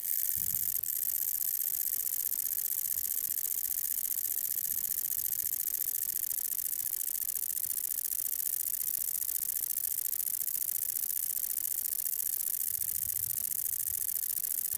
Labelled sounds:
Long-winged Conehead (Conocephalus fuscus)